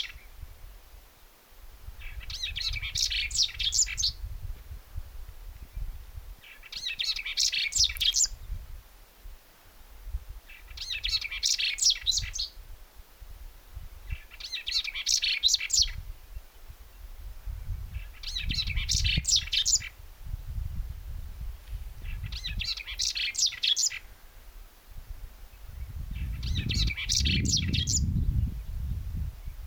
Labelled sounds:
Lark-like Bunting (Emberiza impetuani)
- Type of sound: call